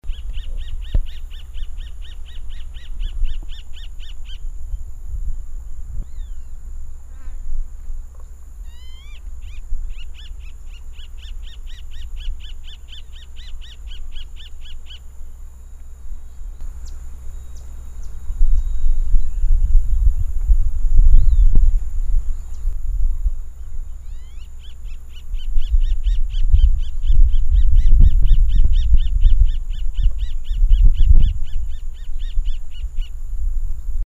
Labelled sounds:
Roadside Hawk (Rupornis magnirostris)
- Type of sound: song
- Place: Colombia, Valle del Cauca, Municipio de Andalucía, Corregimiento Campo Alegre, Finca Charco de Oro, Humedal La Bolsa
- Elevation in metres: 900
- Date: 2010-03-12 10:00